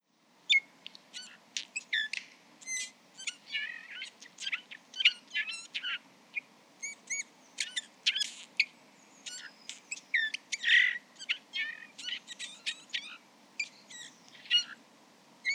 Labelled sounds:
Eurasian Bullfinch (Pyrrhula pyrrhula)
- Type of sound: song
- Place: Baggböle, Umeå, Västerbottens län, Sweden
- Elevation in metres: 10
- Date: 2022-01-31 09:00